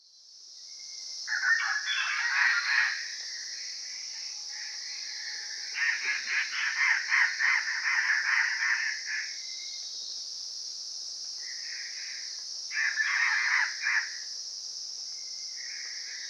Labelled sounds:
Grey Treepie (Dendrocitta formosae)
- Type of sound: call
- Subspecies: himalayana
- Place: Nagarkot (north), Kavrepalanchok District, Bagmati Province, Nepal
- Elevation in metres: 1950
- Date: 2023-10-10 06:30